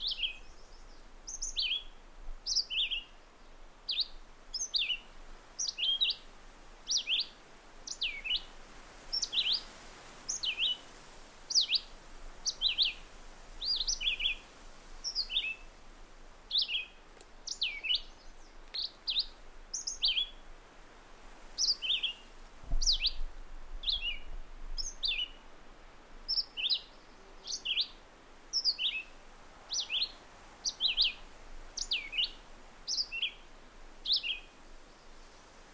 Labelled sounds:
Philadelphia Vireo (Vireo philadelphicus)
- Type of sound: song